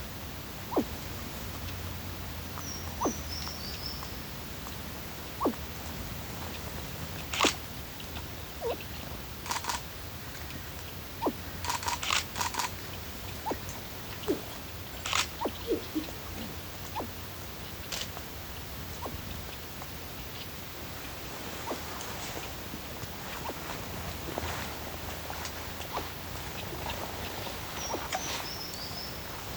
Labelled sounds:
Mikado Pheasant (Syrmaticus mikado)
- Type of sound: call